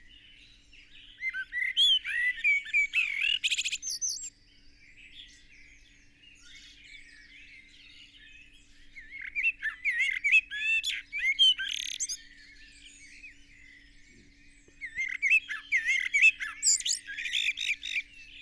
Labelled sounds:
Common Blackbird (Turdus merula)
- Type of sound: song